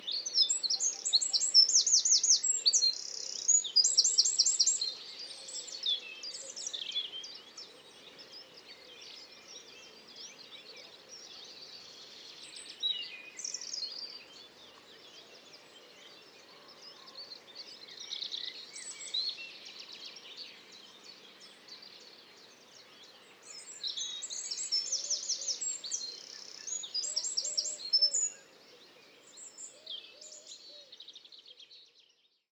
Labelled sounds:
Eurasian Wren (Troglodytes troglodytes)
- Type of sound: song
- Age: adult
- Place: Arrondissement de Vannes (near Peillac), Morbihan, Brittany, France
- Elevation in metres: 10
- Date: 2024-03-31 08:15